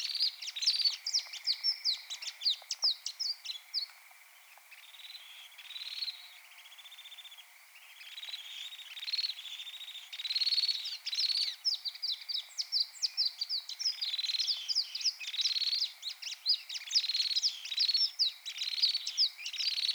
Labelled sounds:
White-chinned Thistletail (Asthenes fuliginosa)
- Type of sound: song